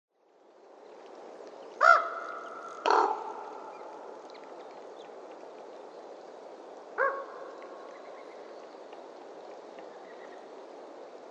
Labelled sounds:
Northern Raven (Corvus corax)
- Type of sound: begging call, call
- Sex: female, male
- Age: adult
- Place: Gmina Giby (near Głęboki Bród), sejneński, Podlaskie, Poland
- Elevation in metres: 130
- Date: 2024-03-15 06:00
- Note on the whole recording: begging call of female for food and answer of male reacting for this call